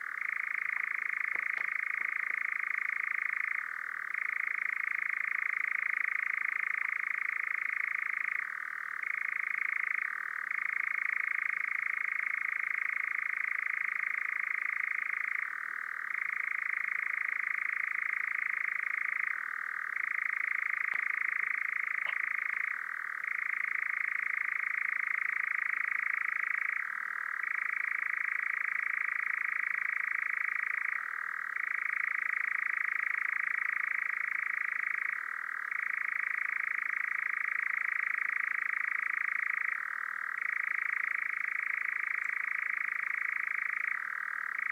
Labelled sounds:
European Nightjar (Caprimulgus europaeus)
- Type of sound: song
- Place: Sobibór Forest, Włodawa, włodawski, lubelskie, Poland
- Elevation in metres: 170
- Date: 2021-05-26 23:20